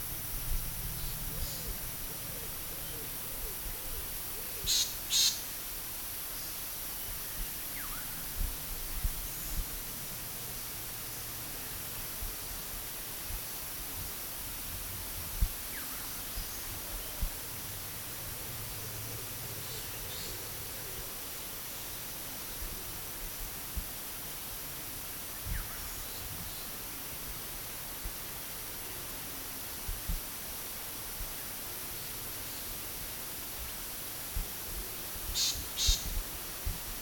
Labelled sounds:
Black-necklaced Honeyeater (Lichmera notabilis)
- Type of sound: call
- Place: Wetar Island, Indonesia
- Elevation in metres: 280
- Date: 2013-12-01 12:58
- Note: A foursome birds, scattered in the woodland, of which one is photographed 8 min earlier (img) and an other one circa 30 min later (img)